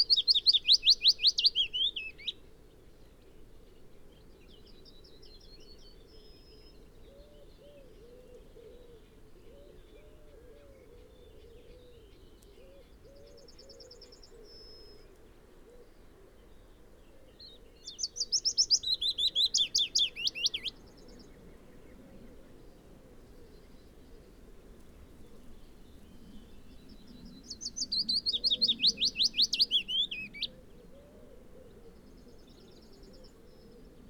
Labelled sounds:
Willow Warbler (Phylloscopus trochilus)
- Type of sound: song